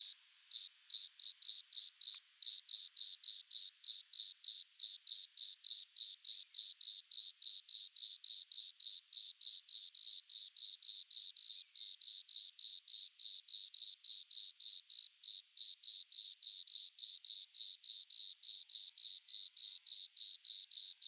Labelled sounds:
Eumodicogryllus bordigalensis
- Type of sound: calling song
- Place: Arrondissement de Lons-le-Saunier (near Desnes), Jura, Bourgogne-Franche-Comté, France
- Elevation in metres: 200
- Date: 2023-06-03
- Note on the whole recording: High-pass filter (3kHz)